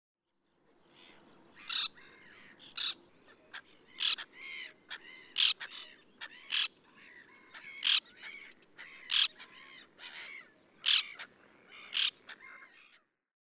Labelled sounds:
White-winged Tern (Chlidonias leucopterus)
- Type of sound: call
- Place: Lewsze Peatworks, Podlaskie Voivodeship, Poland
- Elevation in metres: 140
- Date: 2017-05-28 16:00
- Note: habitat: wetland, peat mine